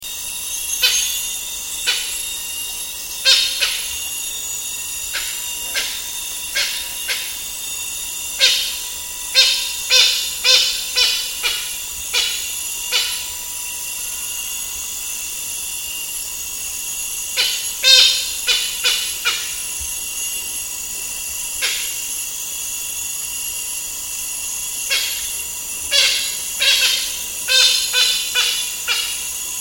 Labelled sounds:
Mindanao Hornbill (Penelopides affinis)
- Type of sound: call, calls of single bird
- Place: PICOP, Bislig, Mindanao, Philippines
- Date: 2009-05-04 10:00